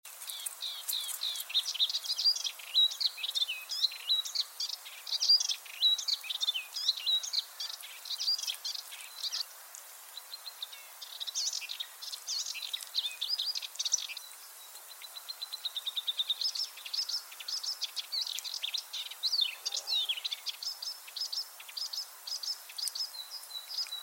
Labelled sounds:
Melodious Warbler (Hippolais polyglotta)
- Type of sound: song
- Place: Sete Fontes, São Victor (near Braga) Braga, Portugal
- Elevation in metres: 220
- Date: 2022-05-31 10:30